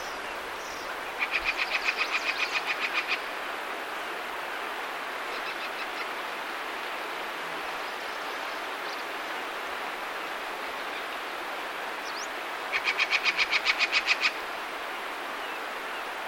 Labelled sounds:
Black-rumped Magpie (Pica bottanensis)
- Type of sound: call
- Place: Bei Zha Forest Reserve, Qinghai, China
- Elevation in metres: 4000
- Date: 2014-07-08 10:00